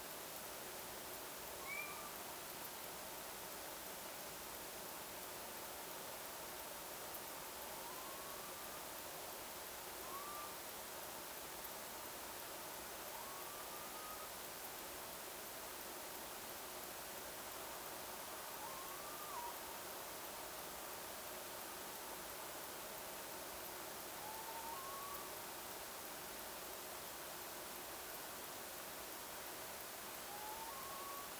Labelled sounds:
Little Owl (Athene noctua)